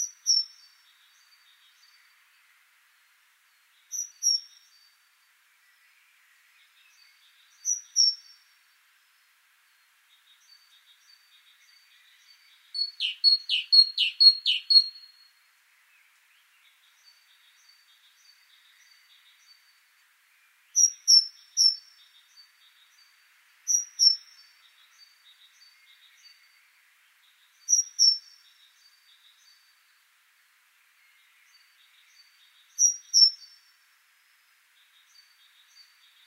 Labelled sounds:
Great Tit (Parus major)
- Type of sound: song